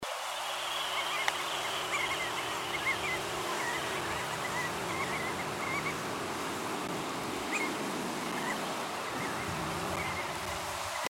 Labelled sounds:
Crab-plover (Dromas ardeola)
- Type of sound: call
- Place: Michamvi Kae, Kati, Unguja South Region, Tanzania
- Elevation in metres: 20
- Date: 2019-10-03 07:30